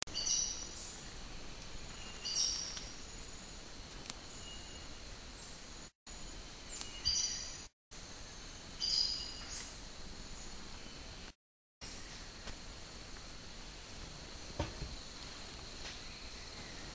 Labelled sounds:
Collared Aracari (Pteroglossus torquatus)
- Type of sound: call
- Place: Cerro de la Paz, nr. Serrania de los Yariguies, mun. Zapatoca Santande, Colombia
- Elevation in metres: 1000